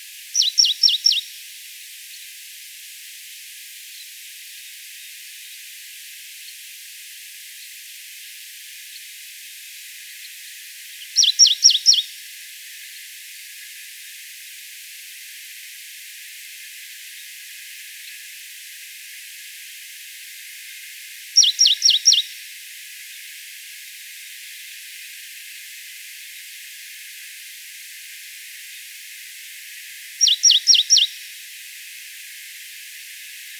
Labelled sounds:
Dusky Warbler (Phylloscopus fuscatus)
- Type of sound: song
- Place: Baikal Ringing Station, Tankhoy, Irkutsk, Russian Federation
- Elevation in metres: 440
- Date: 2018-06-09 07:06